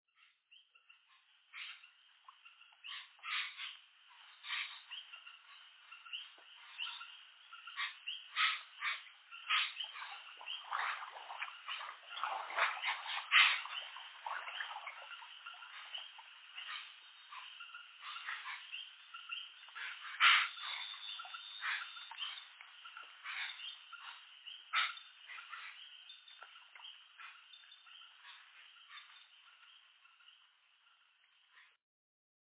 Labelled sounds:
Hoatzin (Opisthocomus hoazin)
- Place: Localidad Sacha Lodge--Kapok Tower, Shushufindi, Sucumbíos, Ecuador
- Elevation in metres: 240
- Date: 2021-09-24 06:00